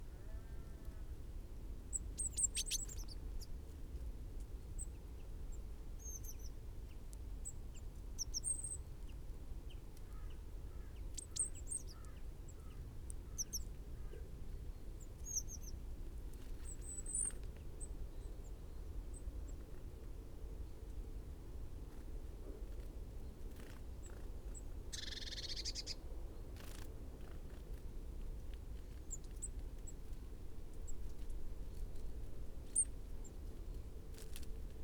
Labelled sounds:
Eurasian Blue Tit (Cyanistes caeruleus)
- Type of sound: call
- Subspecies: obscurus
- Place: Ryedale District (near Helperthorpe), North Yorkshire, England, United Kingdom
- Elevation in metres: 80
- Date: 2021-01-27 08:15